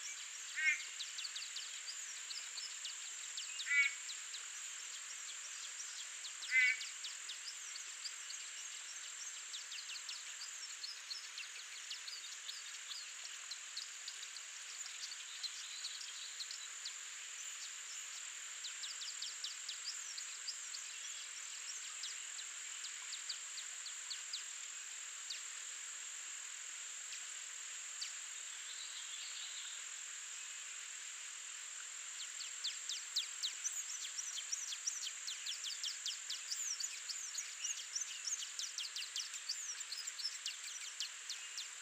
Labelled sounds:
Wine-throated Hummingbird (Selasphorus ellioti)